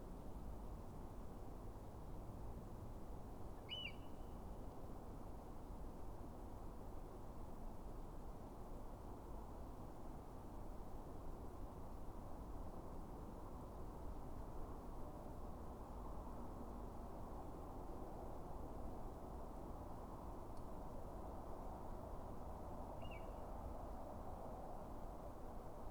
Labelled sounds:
Eurasian Oystercatcher (Haematopus ostralegus)
- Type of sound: nocturnal flight call
- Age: adult
- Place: Great Britain (near Huddersfield), West Yorkshire, England, United Kingdom
- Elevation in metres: 150
- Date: 2022-04-13 00:00